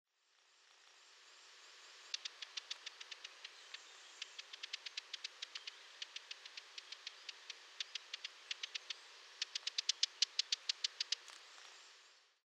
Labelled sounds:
Eastern Subalpine Warbler (Curruca cantillans)
- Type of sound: call
- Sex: male
- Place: Embalse de Salime, Asturies, Spain
- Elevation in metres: 260
- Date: 2021-05-20 10:30